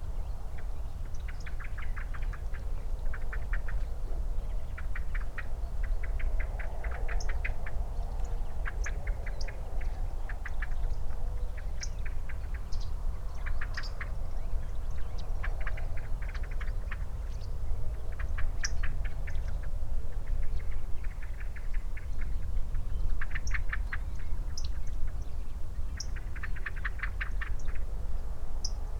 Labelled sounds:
Common Blackbird (Turdus merula)